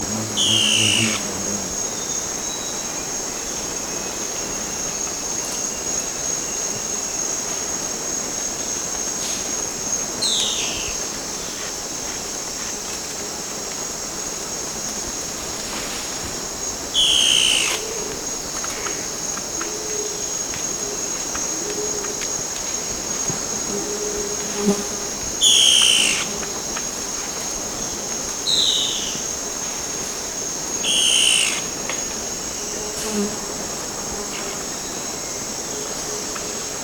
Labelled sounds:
Black-spotted Bare-eye (Phlegopsis nigromaculata)
- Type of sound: call
- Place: Maués, State of Amazonas Left Bank Parauari, Brazil
- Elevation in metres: 60
- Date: 2015-05-24 07:00
- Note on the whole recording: Calling at an ant swarm in spectacular terra firme